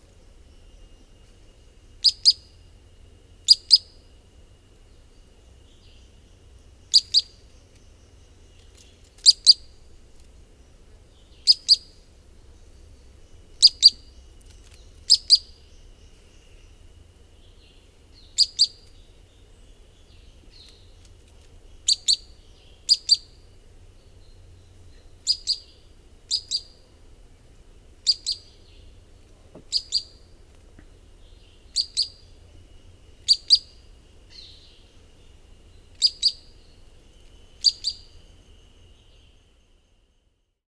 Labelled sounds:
Scaled Antbird (Drymophila squamata)
- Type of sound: call